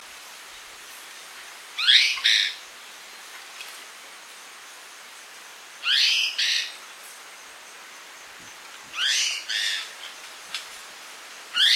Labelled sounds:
Lesser Kiskadee (Philohydor lictor)
- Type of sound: song
- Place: Kourou, Guatemala, French Guiana
- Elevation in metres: 10
- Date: 2019-03-14 13:30